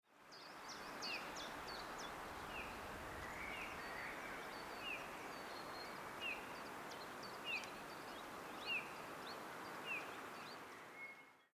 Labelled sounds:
Eurasian Bullfinch (Pyrrhula pyrrhula)
- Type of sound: call
- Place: Naturpark Stromberg-Heuchelberg, Baden-Württemberg, Germany
- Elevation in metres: 380
- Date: 2015-04-18